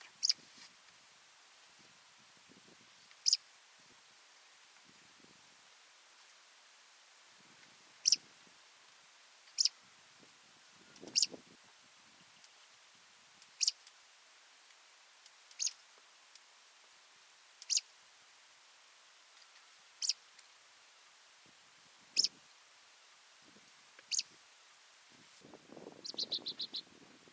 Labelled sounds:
Mountain Pipit (Anthus hoeschi)
- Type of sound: call, song
- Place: Barkly East, Drakensberg District, Eastern Cape, South Africa
- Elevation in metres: 2400
- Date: 2016-10-23 10:30
- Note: Single bird seen on high mountain top just before Naude's Nek pass in October. Last part of the sound clip is the song. Only managed one recording of the song. The rest of the clip is the single note call